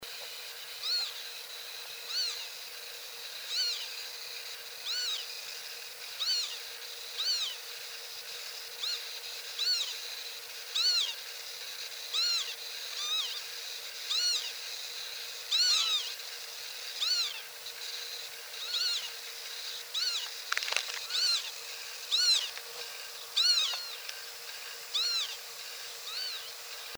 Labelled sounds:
Northern Lapwing (Vanellus vanellus)
- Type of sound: call
- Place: Baiersdorf, Germany
- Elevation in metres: 270